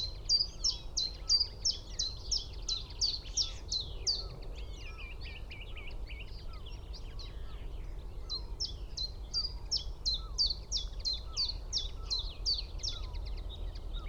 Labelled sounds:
Common Chiffchaff (Phylloscopus collybita)
- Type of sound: song